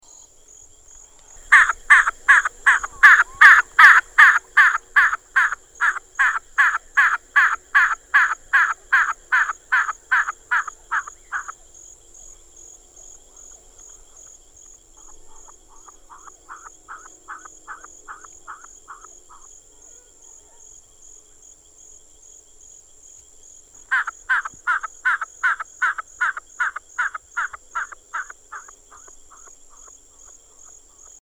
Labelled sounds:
Giant Snipe (Gallinago undulata)
- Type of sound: call, song
- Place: Dourado, São Paulo, Brazil
- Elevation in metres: 700
- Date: 2021-02-05 18:00